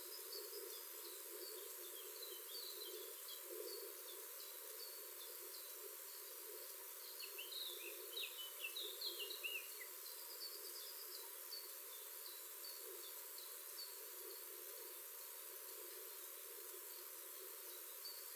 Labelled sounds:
Eurasian Blackcap (Sylvia atricapilla)
- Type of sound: song